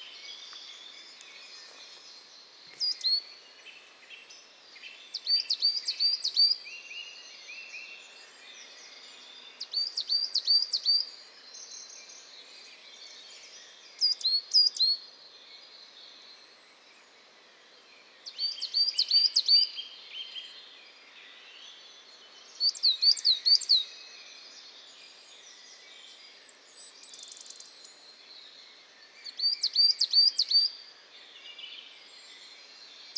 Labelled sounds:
Coal Tit (Periparus ater)